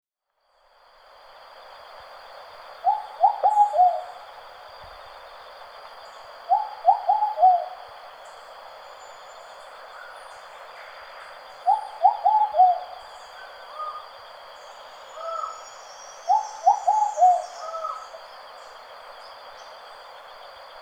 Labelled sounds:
Ruddy Pigeon (Patagioenas subvinacea)
- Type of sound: song
- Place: RNA Reinita Cielo Azul, San Vicente de Chucurí, Santander, Colombia, 1900m, N
- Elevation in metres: 1900
- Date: 2011-01-31 08:00